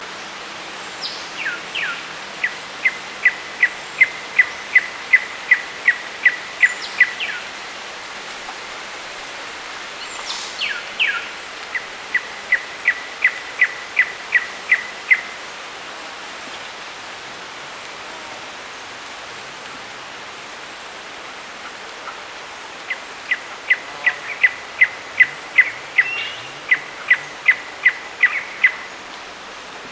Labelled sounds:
Southern White-fringed Antwren (Formicivora grisea)
- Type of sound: song
- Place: Matoury, La Levée, French Guiana
- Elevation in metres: 10
- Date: 2017-11-18 18:00